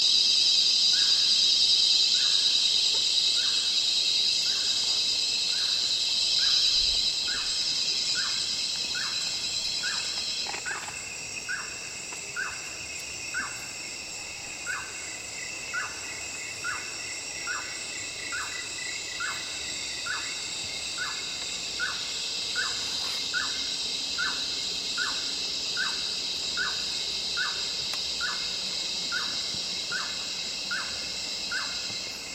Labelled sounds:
Brown Nightjar (Veles binotatus)
- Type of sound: song
- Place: Kakum NP (walkway), Ghana
- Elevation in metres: 220
- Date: 2017-11-24 18:01